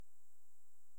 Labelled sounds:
Dark Bush-cricket (Pholidoptera griseoaptera)
- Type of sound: calling song
- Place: Vaals, Vijlen, Groenenweg, Netherlands
- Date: 2017-09-17 06:30